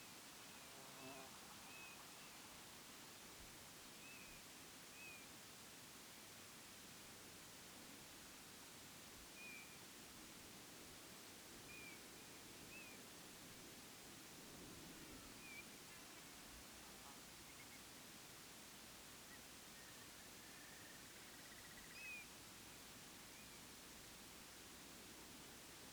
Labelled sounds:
Eurasian Whimbrel (Numenius phaeopus)